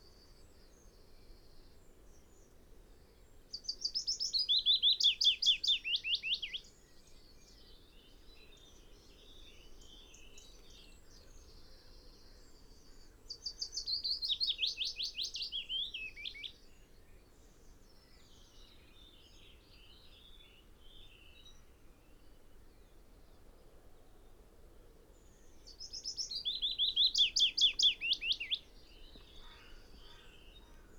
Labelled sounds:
Willow Warbler (Phylloscopus trochilus)
- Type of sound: song